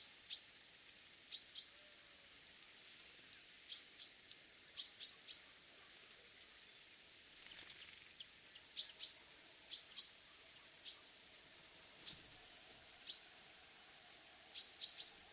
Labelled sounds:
Great Tit (Parus major)